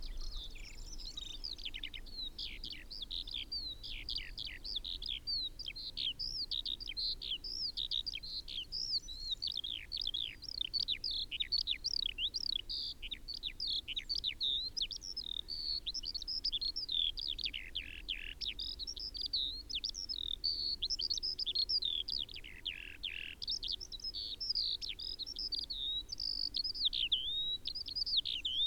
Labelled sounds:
Eurasian Skylark (Alauda arvensis)
- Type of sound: song
- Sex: male
- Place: Ryedale District (near Helperthorpe), North Yorkshire, England, United Kingdom
- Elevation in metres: 80
- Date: 2014-06-18 06:20